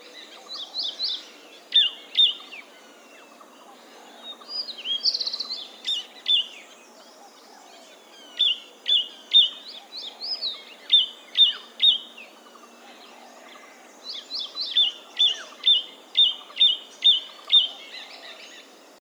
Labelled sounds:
Hill Prinia (Prinia superciliaris)
- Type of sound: call